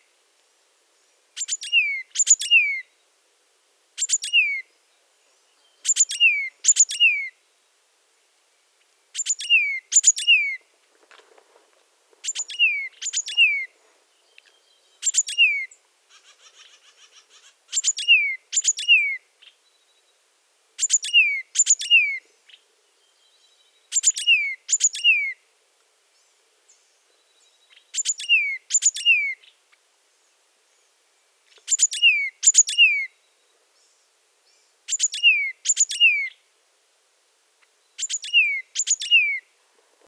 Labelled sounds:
Black-crested Titmouse (Baeolophus atricristatus)
- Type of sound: song
- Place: Laguna Meadows Trail, Big Bend National Park, Brewster Co., Texas, United States
- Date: 2009-05-18 08:50
- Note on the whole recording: somewhat atypical song. The birds here aren't as 'black-crested' as they are in most their range